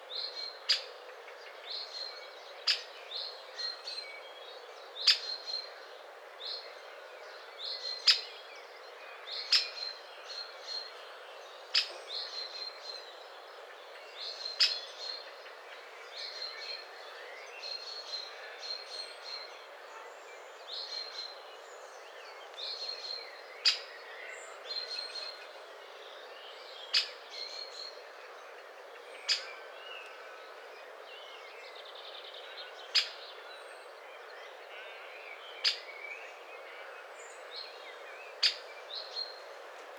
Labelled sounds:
Great Spotted Woodpecker (Dendrocopos major)
- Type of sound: call
- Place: Camping Le Paradis (near Le Croisic), Loire-Atlantique, Pays de la Loire, France
- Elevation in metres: 10
- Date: 2022-04-14 18:30